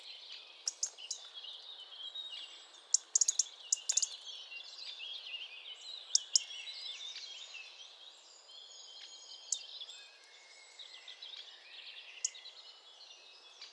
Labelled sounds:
European Robin (Erithacus rubecula)
- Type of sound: alarm call
- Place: Etang du rupt near La Chapelle-sur-Erdre, Loire-Atlantique, Pays de la Loire, France
- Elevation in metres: 20
- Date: 2022-05-04 07:33